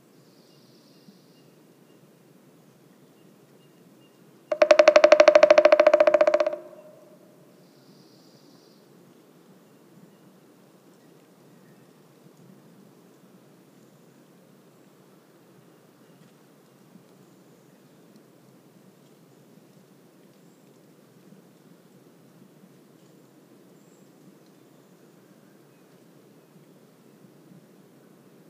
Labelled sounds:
Pileated Woodpecker (Dryocopus pileatus)
- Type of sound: drumming